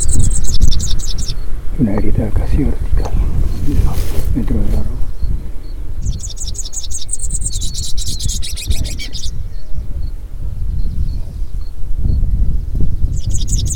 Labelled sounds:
Greater Yellow Finch (Sicalis auriventris)
- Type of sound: song